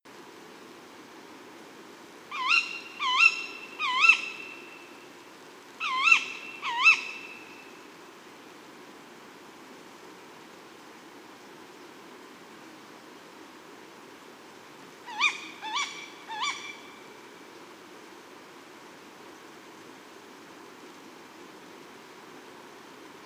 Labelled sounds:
Tawny Owl (Strix aluco)
- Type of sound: call
- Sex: female
- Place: Théville, Manche, Normandie, France
- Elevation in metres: 70
- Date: 2020-04-22 02:30